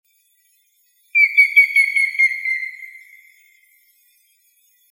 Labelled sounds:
Grey-headed Woodpecker (Picus canus)
- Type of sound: song
- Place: Bofallet, Färnebofjärden, Sweden
- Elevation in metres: 80
- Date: 2024-02-24 07:30